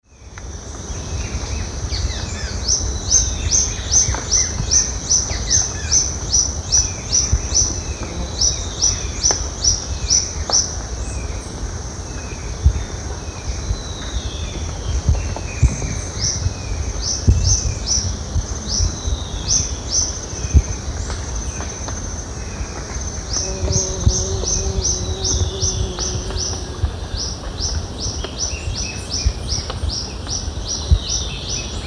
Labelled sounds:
Rufous-tailed Stipplethroat (Epinecrophylla erythrura)
- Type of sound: song
- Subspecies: erythrura
- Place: Morona-Santiago: e-slope Cord. de Cutucú: Uuntsuants, Ecuador
- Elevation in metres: 650
- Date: 2002-01-21 07:00